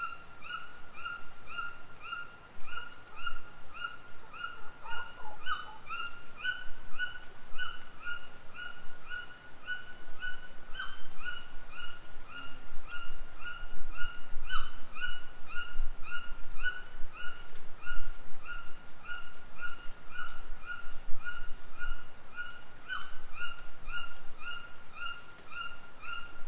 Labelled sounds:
White-throated Toucan (Ramphastos tucanus)
- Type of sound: song